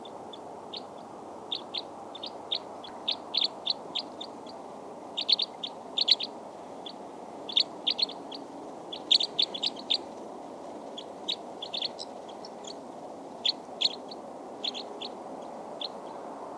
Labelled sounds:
Red Crossbill (Loxia curvirostra)
- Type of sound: flight call
- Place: Kåddis, Umeå, Västerbottens län, Sweden
- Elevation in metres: 60
- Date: 2017-07-31 07:30